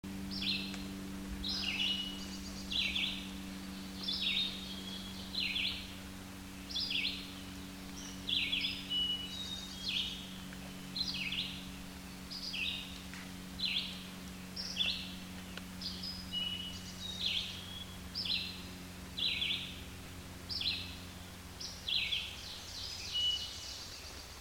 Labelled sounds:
Red-eyed Vireo (Vireo olivaceus)
- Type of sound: song
- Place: Tillinghast Pond Management Area (near West Greenwich), Kent County, Rhode Island, United States
- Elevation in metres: 130
- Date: 2022-06-04 09:30